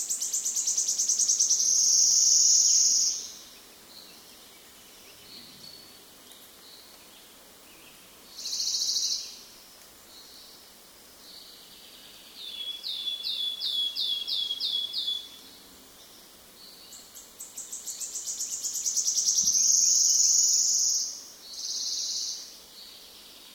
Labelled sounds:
Wood Warbler (Phylloscopus sibilatrix)
- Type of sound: song